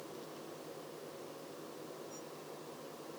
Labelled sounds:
Spotted Flycatcher (Muscicapa striata)
- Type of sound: nocturnal flight call
- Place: Great Britain (near Ulverston), Cumbria, England, United Kingdom
- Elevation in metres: 20
- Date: 2022-05-17 01:43